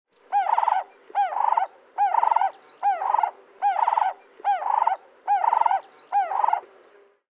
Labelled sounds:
Ring-necked Dove (Streptopelia capicola)
- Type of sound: song
- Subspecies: somalica
- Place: West of Negele, Ethiopia
- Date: 2015-12-13 16:00